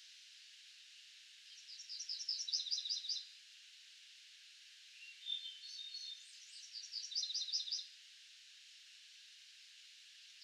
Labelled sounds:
MacGillivray's Warbler (Geothlypis tolmiei)
- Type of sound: song